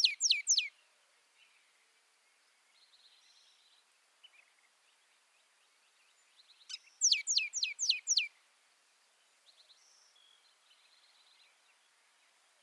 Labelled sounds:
Canyon Towhee (Melozone fusca)
- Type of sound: song